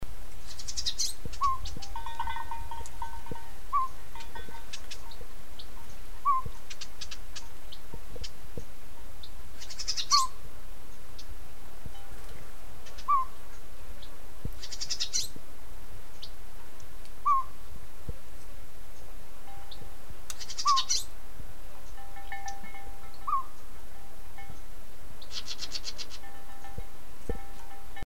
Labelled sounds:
Baja Pygmy Owl (Glaucidium hoskinsii)
- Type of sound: call
- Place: near San Antonio de la Sierra, Baja Sur, Mexico
- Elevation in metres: 800
- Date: 2007-03-19 13:00